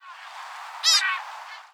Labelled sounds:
Pink-footed Shearwater (Ardenna creatopus)
- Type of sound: call
- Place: 8 km off of Valparaiso, V Region, Chile
- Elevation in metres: 0
- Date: 2019-10-13 11:00